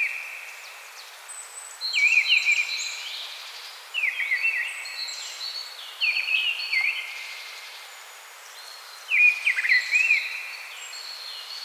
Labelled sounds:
Mistle Thrush (Turdus viscivorus)
- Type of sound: song